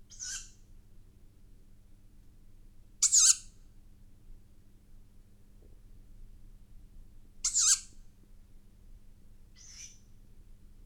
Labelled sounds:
Tawny Owl (Strix aluco)
- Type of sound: call